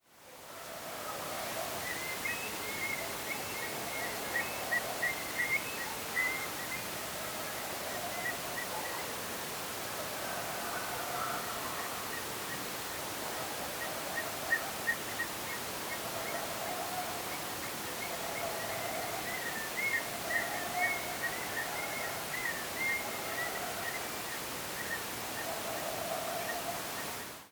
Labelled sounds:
Eurasian Stone-curlew (Burhinus oedicnemus)
- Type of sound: nocturnal flight call, song
- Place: Santa Maria, Mato Santo Espírito(near Tavira), Tavira, Faro, Portugal
- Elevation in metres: 30
- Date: 2020-03-11 01:01